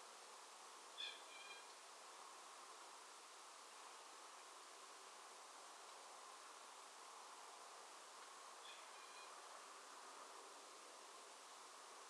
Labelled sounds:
Eurasian Coot (Fulica atra)
- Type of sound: nocturnal flight call